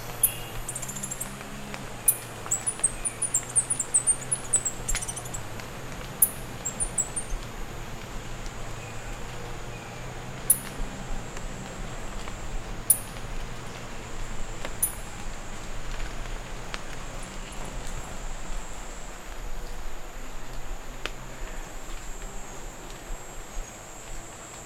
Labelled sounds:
Orange-billed Sparrow (Arremon aurantiirostris)
- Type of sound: song